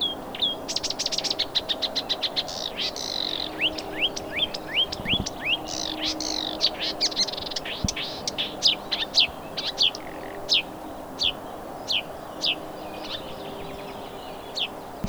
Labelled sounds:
Marsh Warbler (Acrocephalus palustris)
- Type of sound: song